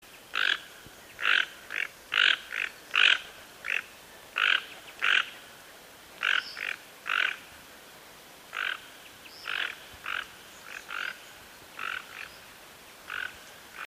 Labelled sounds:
Toco Toucan (Ramphastos toco)
- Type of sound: flight call
- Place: Juiz de Fora, Minas Gerais, Brazil
- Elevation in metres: 700
- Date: 2012-07-21 10:00